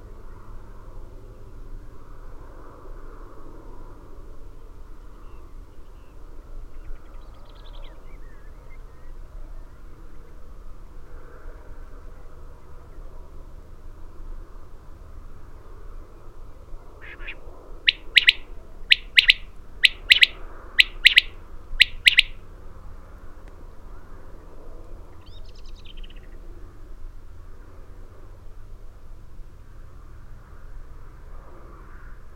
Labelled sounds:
Common Quail (Coturnix coturnix)
- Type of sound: call